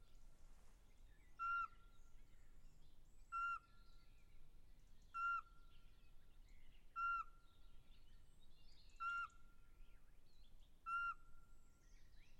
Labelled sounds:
Eurasian Pygmy Owl (Glaucidium passerinum)
- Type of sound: call
- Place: Sala, Västmanlands län, Sweden
- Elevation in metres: 100
- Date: 2017-04-20 21:30
- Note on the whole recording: Hard to capture the scintillating atmosphere in a recording but the sight and sound of this Tom Thumb of owls was mesmerising